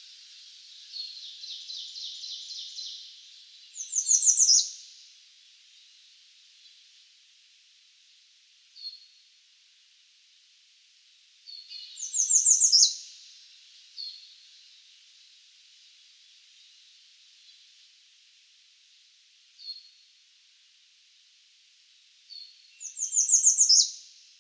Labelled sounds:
American Redstart (Setophaga ruticilla)
- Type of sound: song